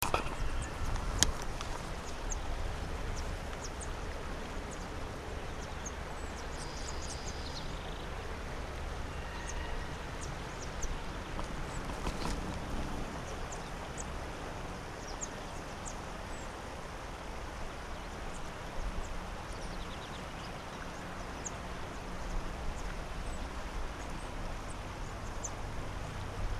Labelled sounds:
Ash-breasted Sierra Finch (Geospizopsis plebejus)
- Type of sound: song
- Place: Urubamba, Cuzco, Peru
- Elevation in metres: 2885